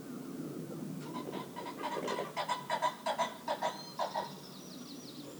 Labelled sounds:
Common Pheasant (Phasianus colchicus)
- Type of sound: flight call, song
- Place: Knott End-on-Sea, Fylde, Lancashire, England, United Kingdom
- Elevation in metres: 0
- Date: 2016-03-19 05:49